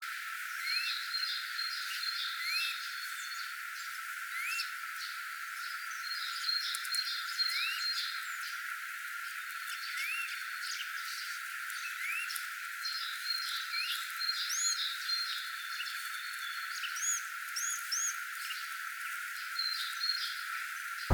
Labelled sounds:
Eurasian Nuthatch (Sitta europaea)
- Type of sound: call
- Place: Cheboksary, gorod Cheboksary, Республика Чувашская - Чувашия, Russian Federation
- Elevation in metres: 190
- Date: 2014-03-14 12:00